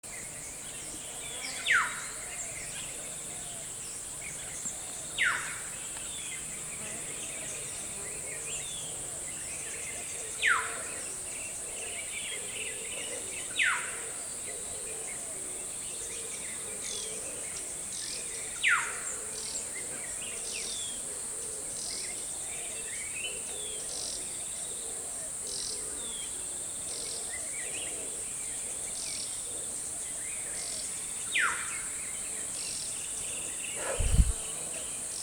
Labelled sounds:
Black-hooded Oriole (Oriolus xanthornus)
- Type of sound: call
- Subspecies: xanthornus
- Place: Tatkon, Yamethin, Naypyidaw Union Territory, Myanmar
- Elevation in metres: 600
- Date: 2015-10-28 08:30